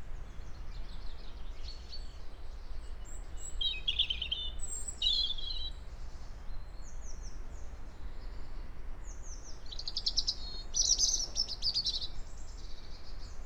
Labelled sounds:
European Robin (Erithacus rubecula)
- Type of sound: song